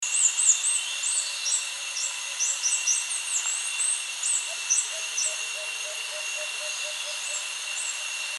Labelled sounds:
Purple-throated Sunbird (Leptocoma sperata)
- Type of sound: song
- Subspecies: trochilus
- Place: Mindanao: Bislig; PICOP, Philippines
- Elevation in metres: 100
- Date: 2010-04-19